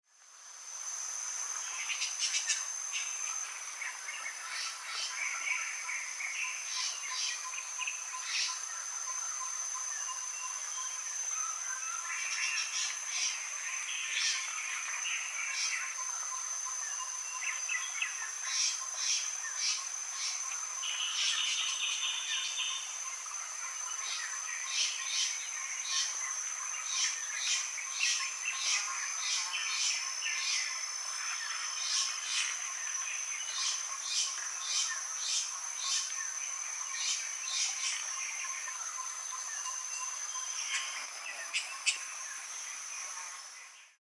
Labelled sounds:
Yellow-eyed Black Flycatcher (Melaenornis ardesiacus)
- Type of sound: call
- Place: Mubwindi trail, Ruhija, Bwindi Impenetrable Forest, Uganda
- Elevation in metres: 2200
- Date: 2015-02-27 14:05
- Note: One adult flycatching from various low branches in a clearing. Habitat: primary montane forest